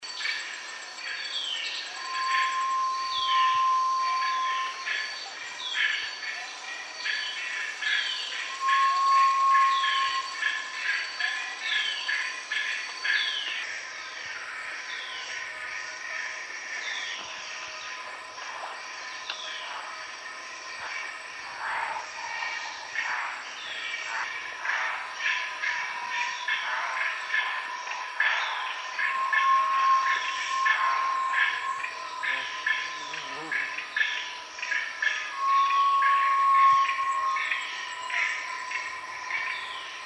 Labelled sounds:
White-throated Tinamou (Tinamus guttatus)
- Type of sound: song
- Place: Serra da Providência, Reserva Biológica do Jarú, Ji-Paraná, Rondônia, Brazil
- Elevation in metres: 430
- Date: 2006-09-12 17:50
- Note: DCB 548-14, natural and after play-back